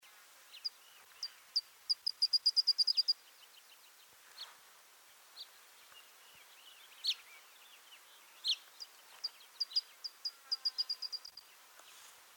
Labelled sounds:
California Towhee (Melozone crissalis)
- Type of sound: song
- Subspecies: crissalis
- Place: Butterbredt Canyon, Kern County, California, United States
- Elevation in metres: 1200
- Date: 1997-03-20